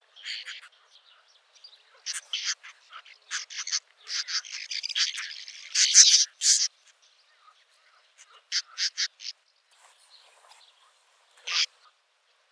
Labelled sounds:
Sand Martin (Riparia riparia)
- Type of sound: call
- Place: Orașul Babadag, Județul Tulcea, Romania
- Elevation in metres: 0
- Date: 2014-06-28 15:00